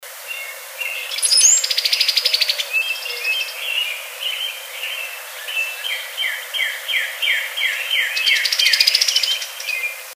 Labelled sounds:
Brown-headed Cowbird (Molothrus ater)
- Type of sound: rattle
- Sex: female
- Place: Elsen's Hill, DuPage County, Illinois, United States
- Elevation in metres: 240
- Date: 2016-04-24 17:49